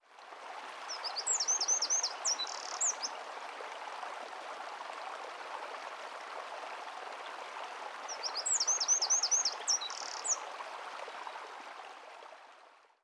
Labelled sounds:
Eurasian Wren (Troglodytes troglodytes)
- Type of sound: subsong
- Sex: male
- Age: adult
- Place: Villablino (near Villaseca de Laciana), León, Castile and León, Spain
- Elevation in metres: 1200
- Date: 2023-02-22 10:30